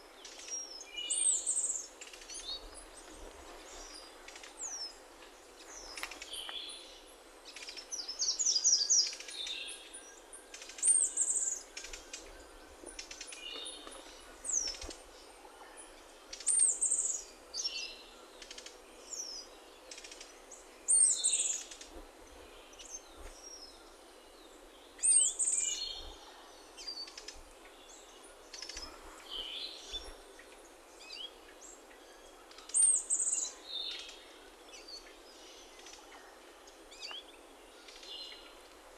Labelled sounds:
Ashy-headed Tyrannulet (Phyllomyias cinereiceps)
- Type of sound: song